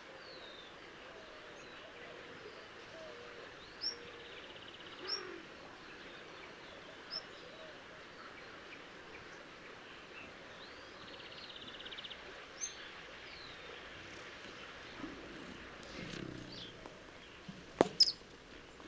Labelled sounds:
Blue-throated Mountaingem (Lampornis clemenciae)